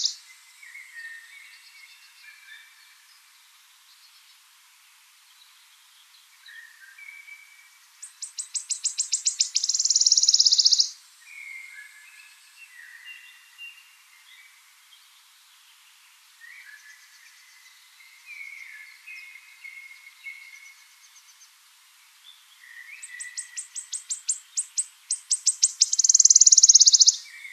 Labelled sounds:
Wood Warbler (Phylloscopus sibilatrix)
- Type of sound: song